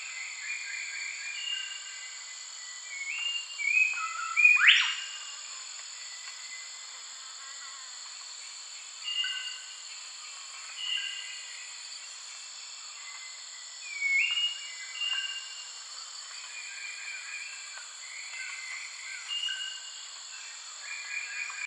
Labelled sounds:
Mangrove Whistler (Pachycephala cinerea)
- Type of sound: song